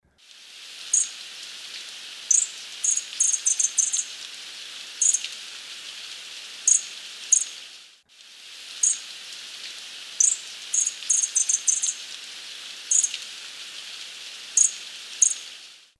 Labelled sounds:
Sapphire-vented Puffleg (Eriocnemis luciani)
- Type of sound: flight call
- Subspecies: luciani
- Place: Pichincha: Yanacocha, Volcán Pichincha, Ecuador
- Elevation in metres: 3500